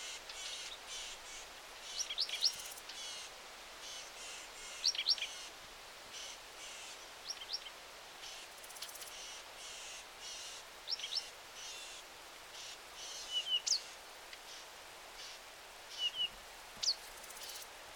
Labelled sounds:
Blyth's Reed Warbler (Acrocephalus dumetorum)